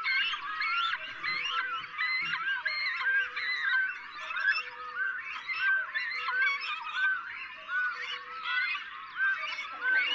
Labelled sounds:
Great Cormorant (Phalacrocorax carbo)